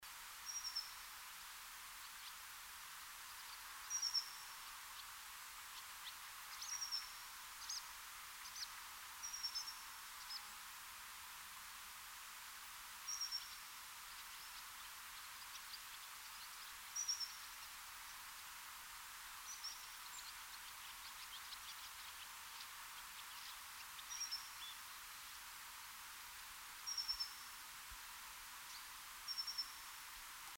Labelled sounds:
Dunnock (Prunella modularis)
- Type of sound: call
- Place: Meadow Nannhofen, Oberbayern, Bayern, Germany
- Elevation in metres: 550
- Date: 2017-08-25 09:30
- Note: Perching on a small tree Editing: High-pass filter, cutoff frequency 1kHz, some amplification. Equipment: Olympus WS-822 digital recorder with Audio-technica ATR 6550 shotgun